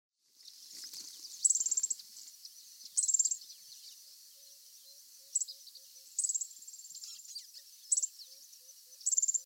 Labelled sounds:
Chestnut-crowned Sparrow-Weaver (Plocepasser superciliosus)
- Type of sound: call
- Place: Melka Ghebdu, Ethiopia
- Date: 2015-12-04 8:30